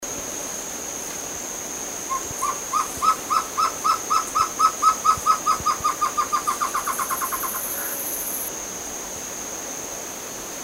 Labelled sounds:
Great Antshrike (Taraba major)
- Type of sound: song
- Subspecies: melanocrissus
- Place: Torti, San Francisco Nature Reserve, Panama
- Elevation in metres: 200
- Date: 2009-01-22